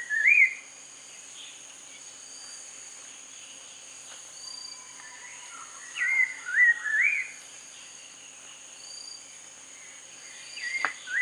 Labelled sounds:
Abbott's Babbler (Malacocincla abbotti)
- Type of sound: song